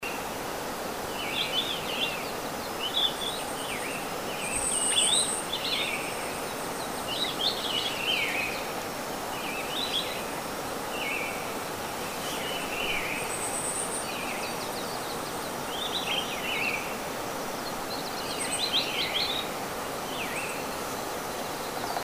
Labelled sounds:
White-browed Bush Robin (Tarsiger indicus)
- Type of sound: subsong
- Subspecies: formosanus
- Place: Alishan Township, Chiayi County, Taiwan
- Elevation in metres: 3200
- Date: 2015-07-01 05:30